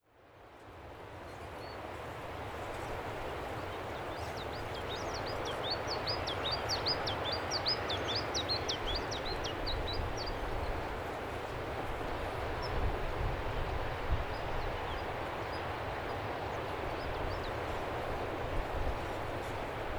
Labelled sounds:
Common Chiffchaff (Phylloscopus collybita)
- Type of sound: song
- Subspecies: tristis
- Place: Sentina Natural Regional Reserve, San Benedetto del Tronto, AP, Italy
- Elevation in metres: 0
- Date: 2021-04-04 10:30
- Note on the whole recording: Feeding among bushes and reeds on the edge of a little pond